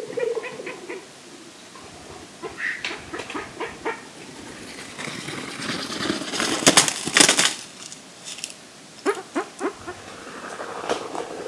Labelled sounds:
Black Grouse (Lyrurus tetrix)
- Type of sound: song